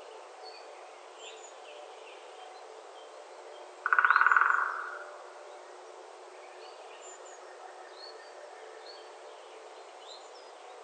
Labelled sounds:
Great Spotted Woodpecker (Dendrocopos major)